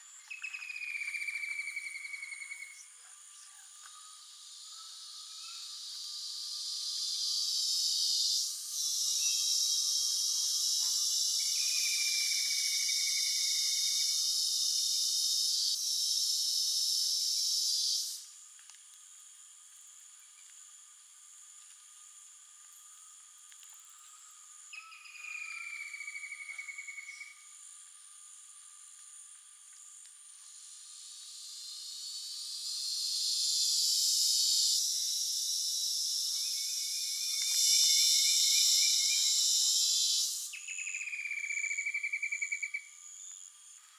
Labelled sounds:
Straight-billed Woodcreeper (Dendroplex picus)
- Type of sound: vesper song
- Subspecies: peruvianus
- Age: adult
- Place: Área Protegida y Reserva Natural Aquicuana, near Riberalta, Bolivia
- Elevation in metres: 140
- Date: 2023-10-19 18:29
- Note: not seen; different from recorded earlier; vesper song